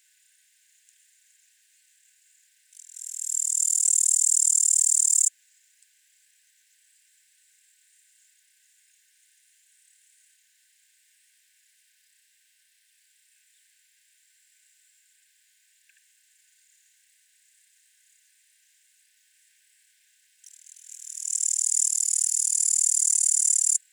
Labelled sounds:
Upland Green Bush-cricket (Tettigonia cantans)
- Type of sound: calling song